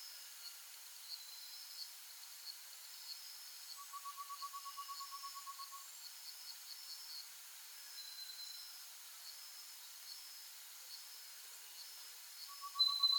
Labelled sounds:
Amazonian Pygmy Owl (Glaucidium hardyi)
- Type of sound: song